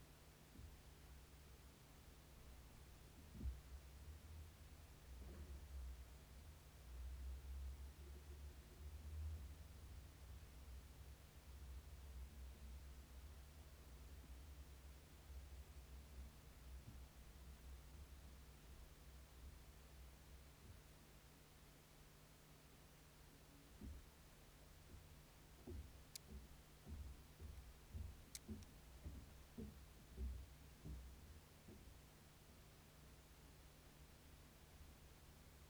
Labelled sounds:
Gravel Grasshopper (Chorthippus pullus)
- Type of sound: calling song